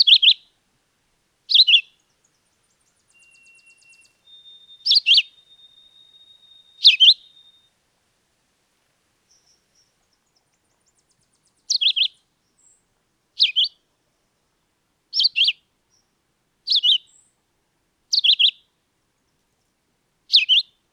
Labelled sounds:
Philadelphia Vireo (Vireo philadelphicus)
- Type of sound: song